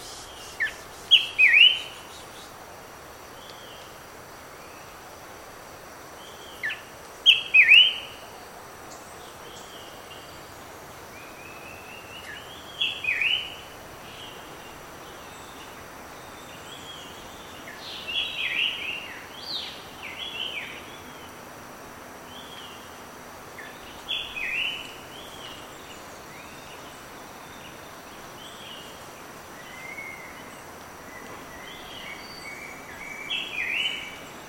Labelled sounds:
Horsfield's Babbler (Malacocincla sepiaria)
- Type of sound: song
- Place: Carita, West Java, Indonesia
- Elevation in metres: 240
- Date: 2014-09-26 09:00